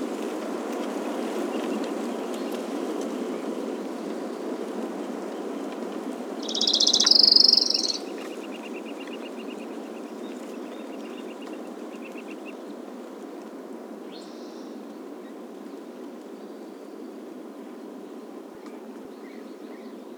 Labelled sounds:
Orange-crowned Warbler (Leiothlypis celata)
- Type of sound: song